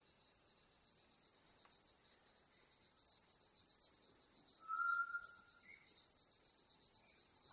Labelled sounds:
Thicket Tinamou (Crypturellus cinnamomeus)
- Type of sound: song
- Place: Tikal National Park, Peten, Guatemala
- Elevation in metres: 300
- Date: 2016-12-18 17:30